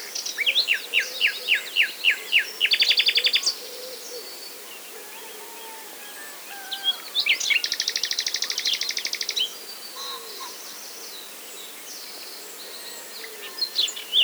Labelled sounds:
Common Nightingale (Luscinia megarhynchos)
- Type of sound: song